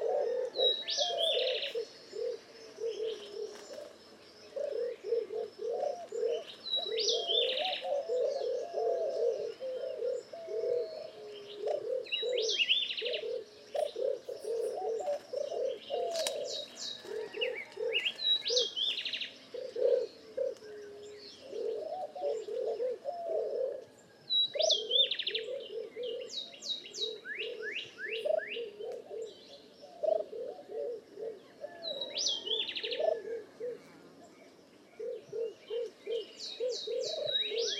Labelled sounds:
Russet-crowned Motmot (Momotus mexicanus)